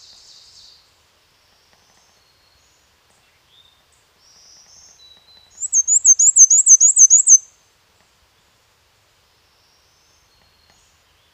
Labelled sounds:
Black-and-white Warbler (Mniotilta varia)
- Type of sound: song